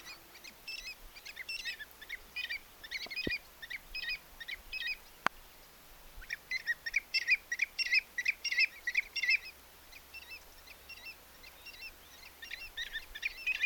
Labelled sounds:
Orange River Francolin (Scleroptila gutturalis)
- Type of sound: call